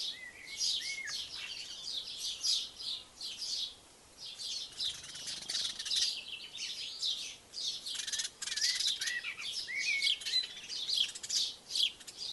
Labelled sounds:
House Sparrow (Passer domesticus)